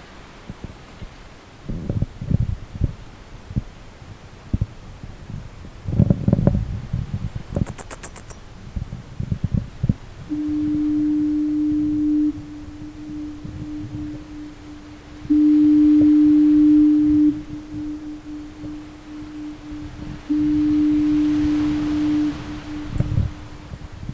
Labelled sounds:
Blackpoll Warbler (Setophaga striata)
- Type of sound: song